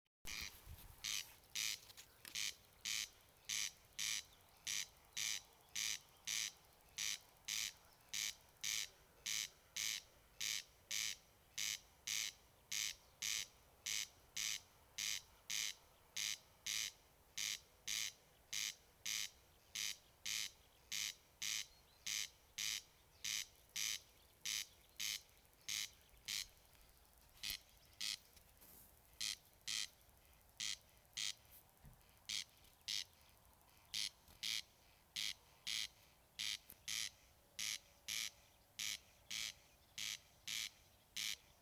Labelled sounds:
Corn Crake (Crex crex)
- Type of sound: song
- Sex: male
- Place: Ig, Municipality of Ig, Ljubljana, Slovenia
- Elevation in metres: 280
- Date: 2017-05-27 01:00